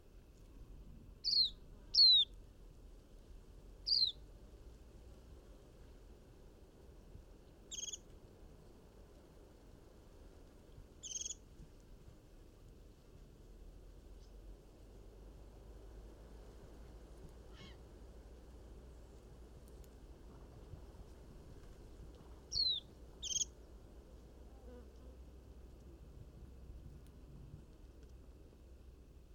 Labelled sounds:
Chestnut-flanked White-eye (Zosterops erythropleurus)
- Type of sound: call
- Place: Novosel'skoye, Spassky District, Primorskiy kray, Russian Federation
- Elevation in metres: 70
- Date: 2019-09-15 12:45